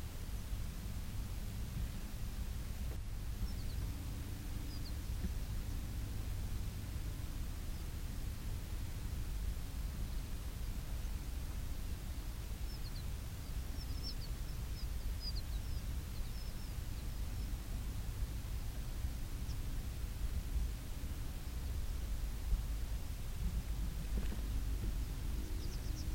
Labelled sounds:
Horned Lark (Eremophila alpestris)
- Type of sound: call